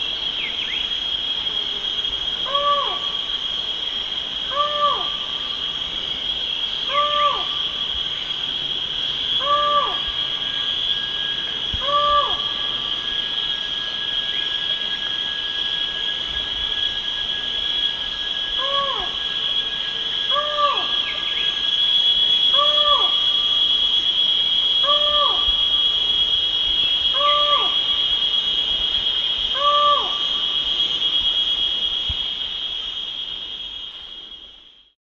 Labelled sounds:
Collared Forest Falcon (Micrastur semitorquatus)
- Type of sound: song